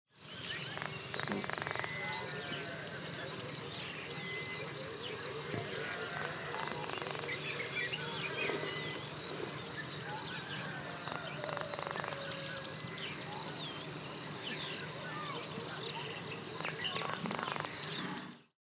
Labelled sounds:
Flappet Lark (Mirafra rufocinnamomea)